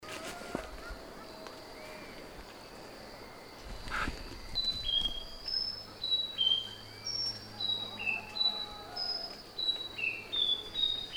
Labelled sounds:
Northern Nightingale-Wren (Microcerculus philomela)
- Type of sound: song
- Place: Alta Verapaz, Guatemala
- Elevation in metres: 600
- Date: 2012-09-25 07:30
- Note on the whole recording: Cloudy day, semidegraded forest